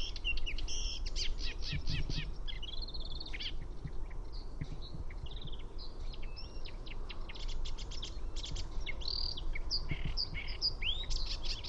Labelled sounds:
Marsh Warbler (Acrocephalus palustris)
- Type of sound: song